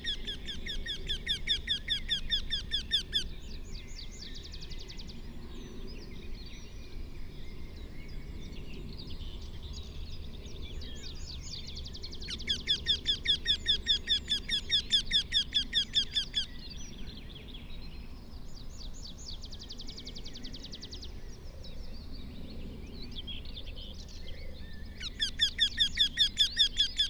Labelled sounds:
Eurasian Wryneck (Jynx torquilla)
- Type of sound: song